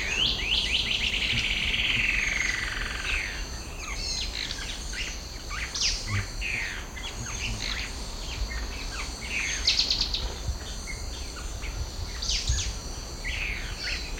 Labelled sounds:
Cinereous Antshrike (Thamnomanes caesius)
- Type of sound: song